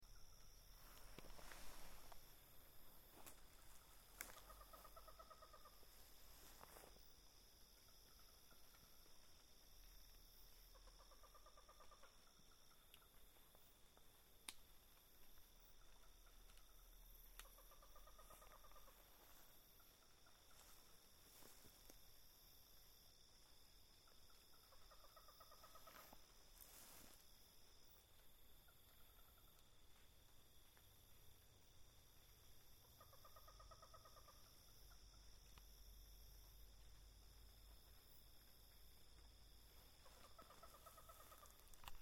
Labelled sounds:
Flores Scops Owl (Otus alfredi)
- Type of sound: song
- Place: Danau Rana Mese, Flores, Indonesia
- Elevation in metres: 1200
- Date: 2014-08-19 18:30
- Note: Pair located some 200m above lake viewpoint by roadside (latter easily recognizable from long brick wall)